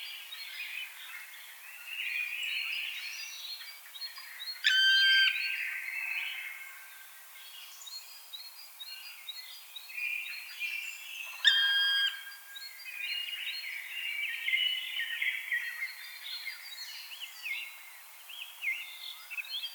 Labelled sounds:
Black Woodpecker (Dryocopus martius)